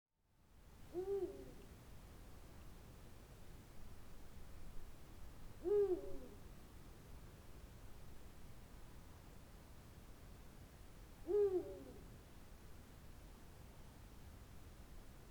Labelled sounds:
Eurasian Eagle-Owl (Bubo bubo)
- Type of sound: song
- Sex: male
- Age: adult
- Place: Cordes-sur-Ciel, Tarn, Occitanie, France
- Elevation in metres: 280
- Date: 2022-11-17 06:30
- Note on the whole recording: Testing the Zoom H1n + internal mics. Gain knob set at 10 (max setting). No LCF. No post treatment. h1n + internal mics